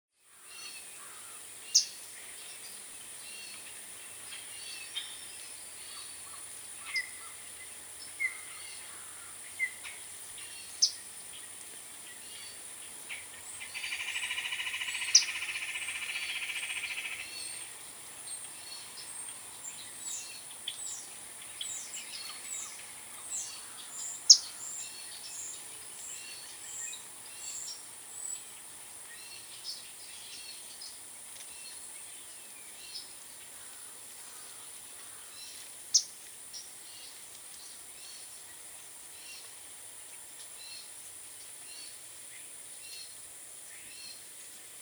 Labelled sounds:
Yellow-throated Warbler (Setophaga dominica)
- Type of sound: call
- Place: Flamingo, Everglades National Park, Florida, United States
- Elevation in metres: 0
- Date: 2014-01-26 11:03
- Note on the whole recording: in fig tree